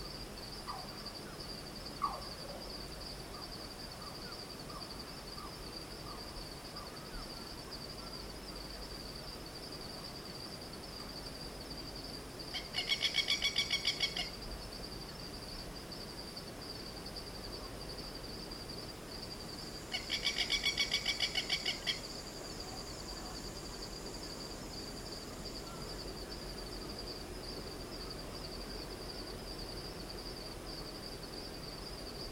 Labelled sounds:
Masked Lapwing (Vanellus miles)
- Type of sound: alarm call